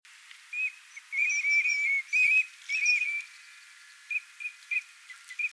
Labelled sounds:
Green-winged Teal (Anas carolinensis)
- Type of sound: call
- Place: Walden Ponds, Boulder County, Colorado, United States
- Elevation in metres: 1600
- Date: 2015-01-27 09:33
- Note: A cut from a fairly noisy flock of Green-winged Teals at Walden Ponds. Low-frequency sounds from a nearby construction site filtered out